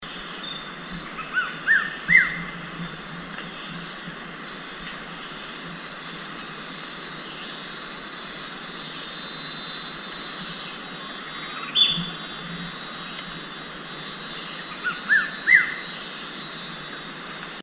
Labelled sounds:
Greyish Mourner (Rhytipterna simplex)
- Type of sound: song
- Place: Porto Seguro, Bahia, Brazil
- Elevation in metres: 80
- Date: 2012-10-30 06:30
- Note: FNJV 29854 - Casa da Floresta